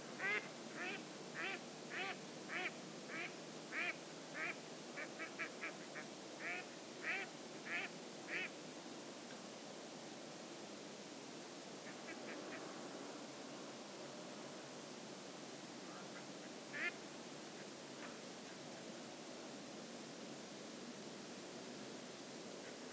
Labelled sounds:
Mallard (Anas platyrhynchos)